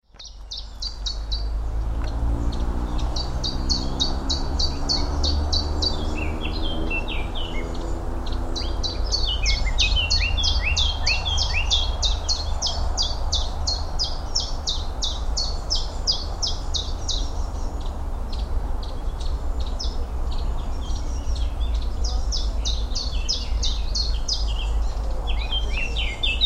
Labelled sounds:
Common Chiffchaff (Phylloscopus collybita)
- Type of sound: song, with previus titter notes
- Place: Brañas de Laíño, Dodro, A Coruña, Galicia, Spain
- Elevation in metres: 0
- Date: 2020-06-24 08:00